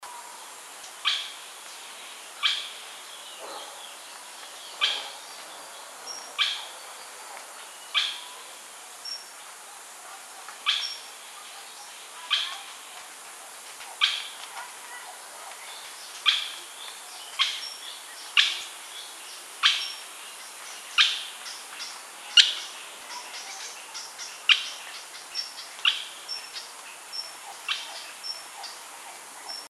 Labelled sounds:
African Goshawk (Accipiter tachiro)
- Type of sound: flight call
- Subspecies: sparsimfasciatus
- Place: Taita Hills, Ngangao Forest, Kenya
- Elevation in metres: 1800
- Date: 2018-12-02 07:19